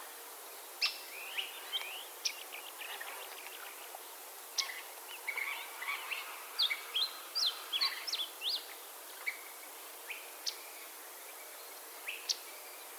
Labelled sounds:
Orange-breasted Bunting (Passerina leclancherii)